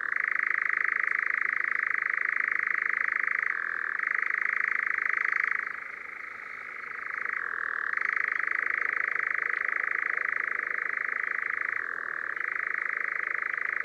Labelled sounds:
European Nightjar (Caprimulgus europaeus)
- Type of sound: song